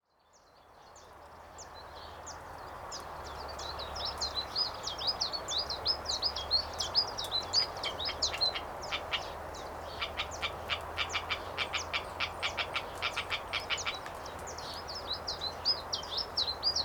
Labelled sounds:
Common Chiffchaff (Phylloscopus collybita)
- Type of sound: song
- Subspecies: tristis
- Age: adult
- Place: Sentina Natural Regional Reserve, San Benedetto del Tronto, AP, Italy
- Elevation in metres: 0
- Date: 2024-03-23 09:00
- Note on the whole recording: Singing among reeds and tamarisks, near a little pond